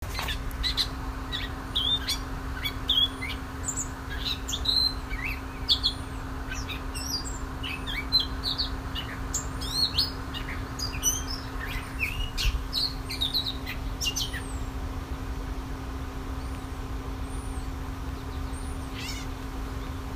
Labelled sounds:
Grey Catbird (Dumetella carolinensis)
- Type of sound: song
- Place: Biddeford Pool - East Point Sanctuary, Maine, United States
- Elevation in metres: 10
- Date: 2017-06-07 10:25
- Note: Bird was in a bush about 6 feet tall singing from the top. One call note at the end of recording